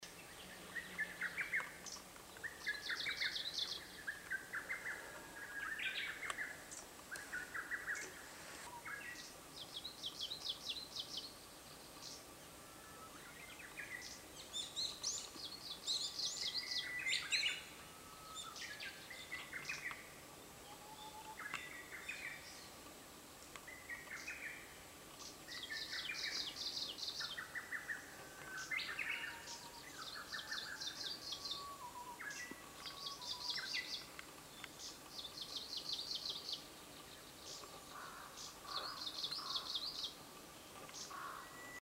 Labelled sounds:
Kamchatka Leaf Warbler (Phylloscopus examinandus)
- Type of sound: call, song
- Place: Nagasaki, Nagasaki Prefecture, Japan
- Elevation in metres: 90
- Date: 2013-05-20 08:12
- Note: Another mystery but this time more narrowed-down. I managed to photograph the bird in question, albeit in very dim conditions. The bird is what previously would have been simply an Arctic Warbler, but now that they are split I am not sure which species this is and thought recording the song and call would help to confirm whether it is Arctic, Japanese Leaf or Kamchatka Leaf... Update: Forum comments have indicated that this bird is a Kamchatka Leaf Warbler (Phylloscopus examinandus)